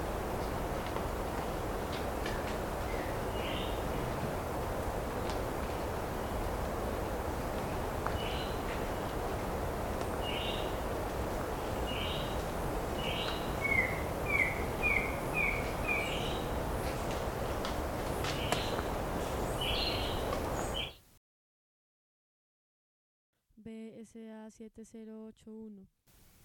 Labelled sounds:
Uniform Antshrike (Thamnophilus unicolor)